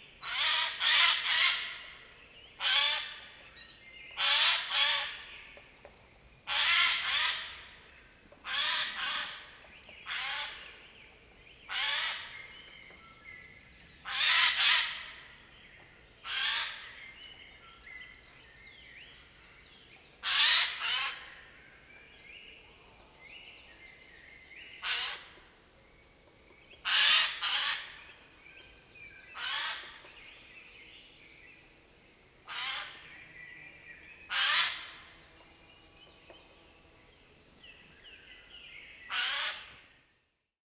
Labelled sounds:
Eurasian Jay (Garrulus glandarius)
- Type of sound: call